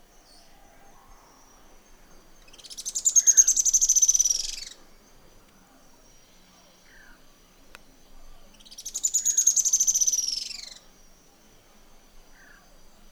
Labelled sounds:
Grey-headed Spinetail (Cranioleuca semicinerea)
- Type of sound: canto